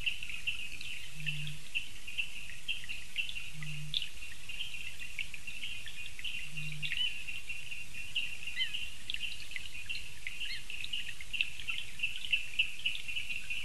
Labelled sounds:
Eurasian Bittern (Botaurus stellaris)